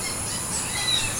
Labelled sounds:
Wattled Jacana (Jacana jacana)
- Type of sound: call
- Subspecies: hypomelaena
- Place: Anapoima, Cundinamarca, Colombia
- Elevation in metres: 550
- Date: 2019-01-05 10:34
- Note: Recorded in the lake of Mesa de Yeguas Country Club